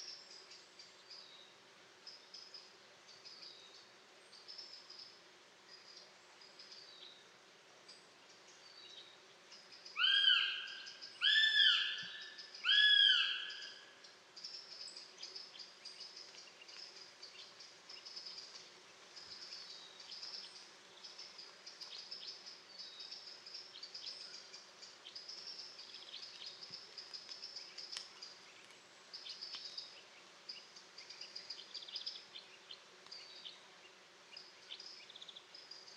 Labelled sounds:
Northern Goshawk (Accipiter gentilis)
- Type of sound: begging call